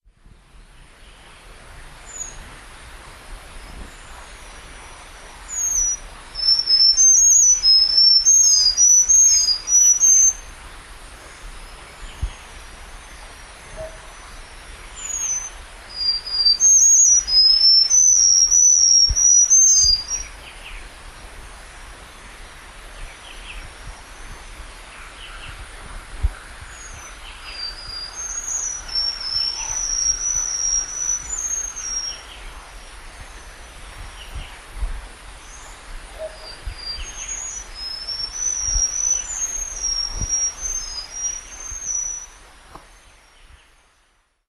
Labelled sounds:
Rufous-browed Flycatcher (Anthipes solitaris)
- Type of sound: song
- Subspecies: malayana
- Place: Fraser's Hill, Pahang, Malaysia
- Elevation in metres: 1200
- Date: 2013-02-10 09:30